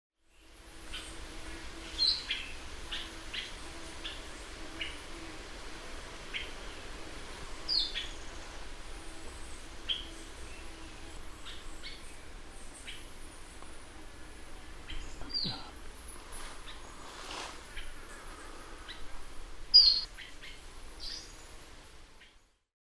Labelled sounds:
White-crowned Cliff Chat (Thamnolaea coronata)
- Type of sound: call
- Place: Shai Hills Resource Reserve, Ghana
- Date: 2022-03-10 10:00
- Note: Female bird